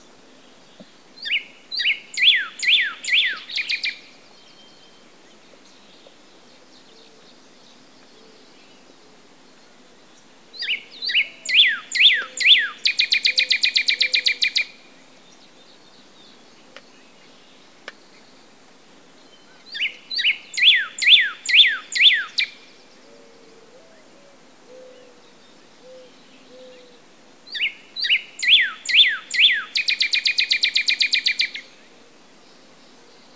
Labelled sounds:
Northern Cardinal (Cardinalis cardinalis)
- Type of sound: song
- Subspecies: superbus
- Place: Santa Maria River, La Paz County, Arizona, United States
- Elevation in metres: 380
- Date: 2015-03-18 07:45
- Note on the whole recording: Bird was singing from mesquite edge of riparian area, making a circuit of its territory. Same individual as XC233123 Recording amplified